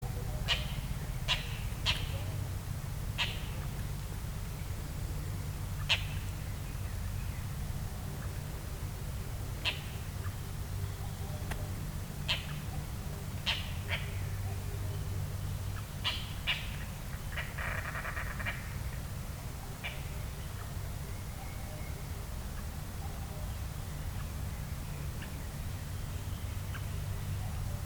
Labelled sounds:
Oriental Dollarbird (Eurystomus orientalis)
- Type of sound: flight call
- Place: Gornyy Khutor, Chernigovskiy rayon, Primorskiy kray, Russian Federation
- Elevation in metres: 180
- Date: 2015-05-20 09:30